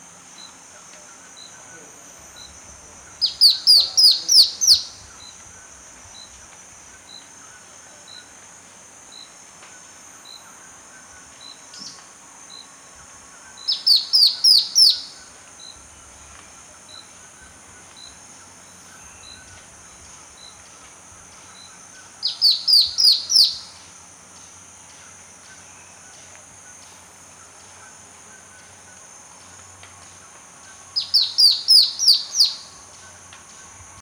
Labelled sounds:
Black-throated Antbird (Myrmophylax atrothorax)
- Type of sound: song